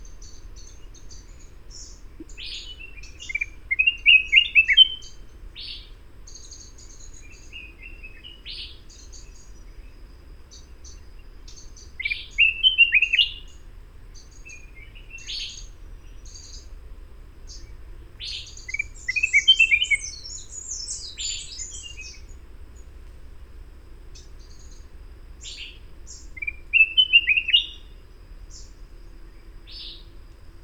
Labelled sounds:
Flame-throated Bulbul (Rubigula gularis)
- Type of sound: call